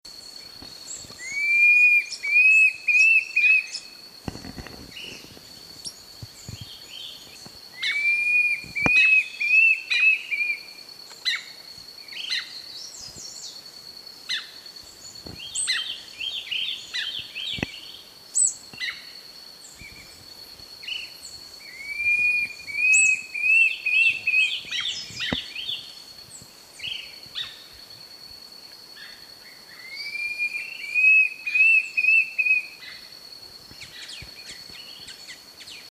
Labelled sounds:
Tufted Antshrike (Mackenziaena severa)
- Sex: female
- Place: Viçosa, Minas Gerais, Brazil
- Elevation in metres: 800
- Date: 2013-03-30 09:30